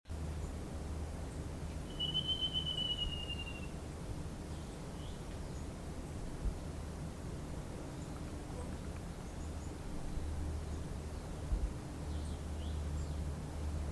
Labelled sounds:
Slaty-crowned Antpitta (Grallaricula nana)
- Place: La Cristalina, Colombia
- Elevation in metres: 3300
- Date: 2002-02-20